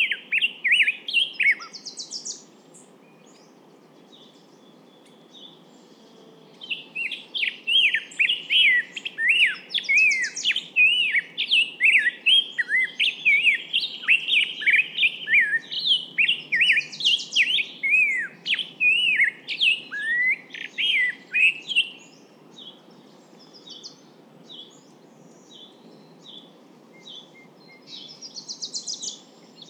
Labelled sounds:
Black-headed Grosbeak (Pheucticus melanocephalus)
- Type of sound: song